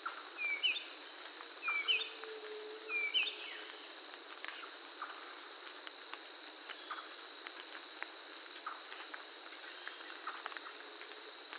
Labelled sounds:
Grey-collared Becard (Pachyramphus major)
- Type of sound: song